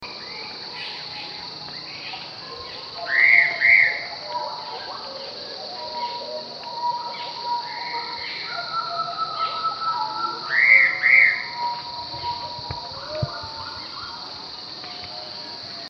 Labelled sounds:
Hooded Butcherbird (Cracticus cassicus)
- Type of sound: song
- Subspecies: cassicus
- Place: Biak, Papua Barat (West Papua), Indonesia
- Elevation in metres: 120
- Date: 2014-07-16 06:25